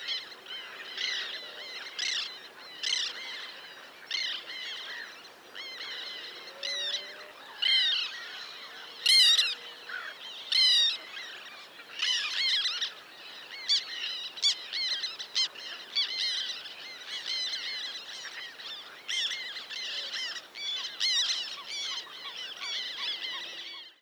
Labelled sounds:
Black Tern (Chlidonias niger)